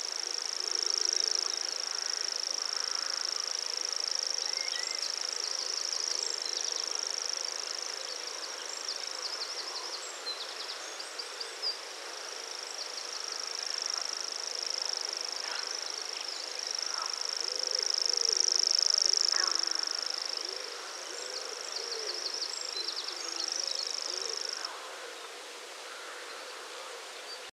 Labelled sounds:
Common Grasshopper Warbler (Locustella naevia)
- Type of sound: song